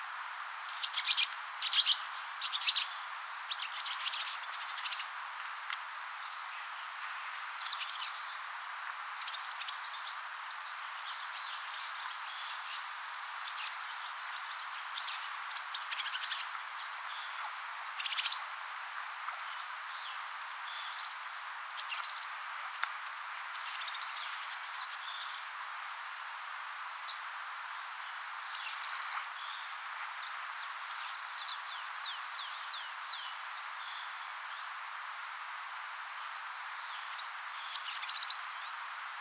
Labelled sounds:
Barn Swallow (Hirundo rustica)
- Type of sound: call
- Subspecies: tytleri
- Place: Rechka Mishiha village at Baikal Ringing Station, Tankhoy, Irkutsk, Russian Federation
- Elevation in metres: 461
- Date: 2018-05-27 07:33